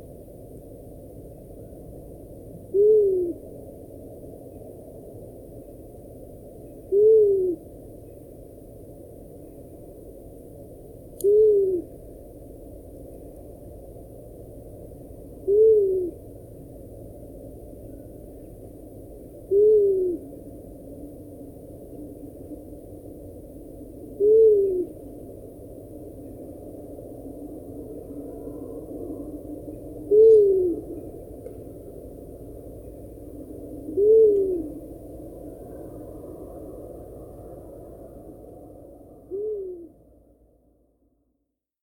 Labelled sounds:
Long-eared Owl (Asio otus)